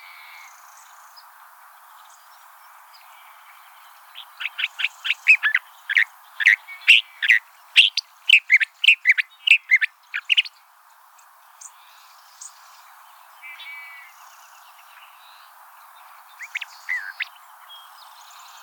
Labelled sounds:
California Thrasher (Toxostoma redivivum)
- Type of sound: song